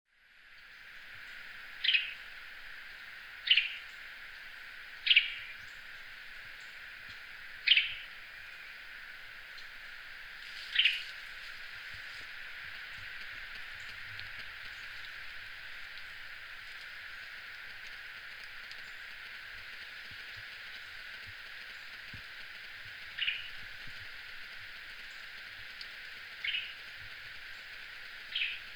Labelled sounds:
Flame-colored Tanager (Piranga bidentata)
- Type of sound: call
- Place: Parque Nacional Montecristo, El Salvador
- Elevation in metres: 1900
- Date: 2014-11-04 14:30
- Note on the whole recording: Recorded at a pine-oak assosiation. Amplified recording